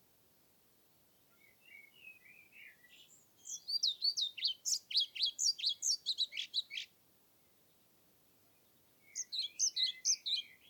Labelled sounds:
European Pied Flycatcher (Ficedula hypoleuca)
- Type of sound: song